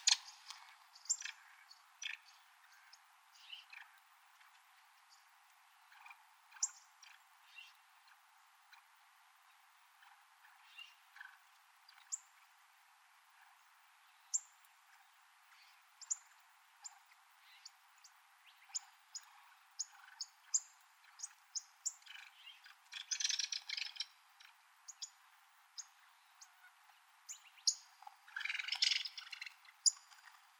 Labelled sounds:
Curve-billed Thrasher (Toxostoma curvirostre)
- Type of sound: call